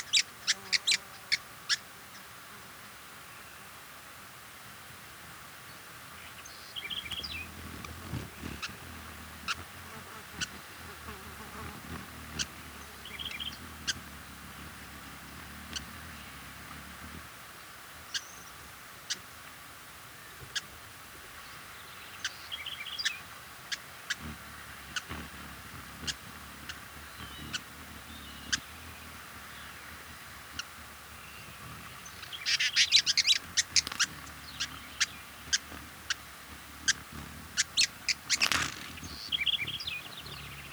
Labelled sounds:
Hooded Visorbearer (Augastes lumachella)